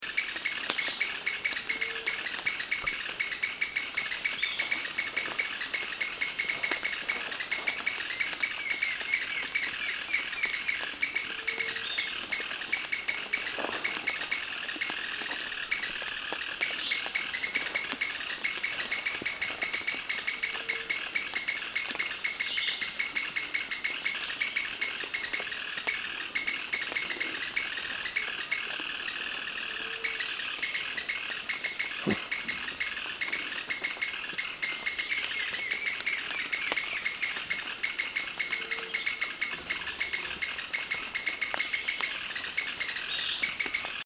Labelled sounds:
Great Xenops (Megaxenops parnaguae)
- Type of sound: canto
- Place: Reserva do Sítio Nascente, Araripe-CE, Ceará, Brazil
- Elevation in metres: 675
- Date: 2016-03-22 07:35